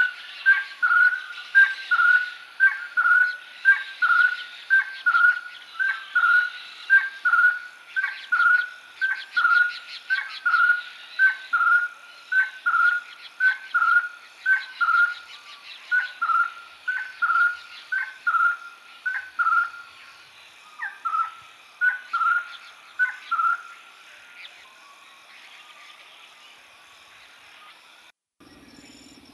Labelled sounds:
Chestnut-headed Crake (Rufirallus castaneiceps)